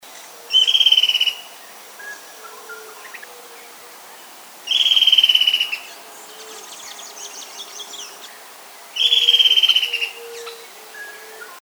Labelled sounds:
Streak-headed Woodcreeper (Lepidocolaptes souleyetii)
- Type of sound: song
- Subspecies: esmeraldae
- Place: Cerro Blanco Reserva, Guayas, Ecuador
- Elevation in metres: 30
- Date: 2002-01-08 06:15